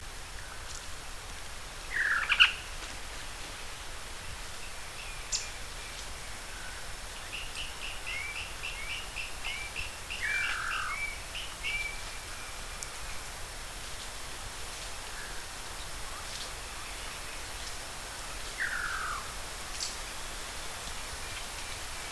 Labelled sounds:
Black-throated Trogon (Trogon rufus)
- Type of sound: ID certainty 100%. (Archiv. tape 331 side A track 42 seq. C)